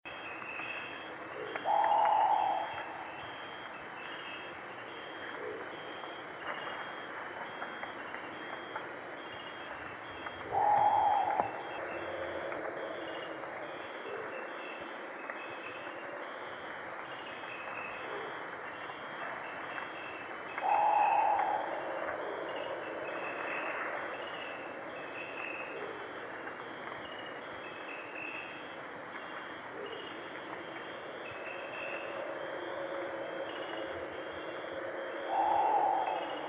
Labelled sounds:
Great Potoo (Nyctibius grandis)
- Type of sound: song
- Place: Parque Estadual Chandless, Santa Rosa do Purus, Acre, Brazil
- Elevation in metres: 250
- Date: 2008-08-04 6:10
- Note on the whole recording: DCB 623-23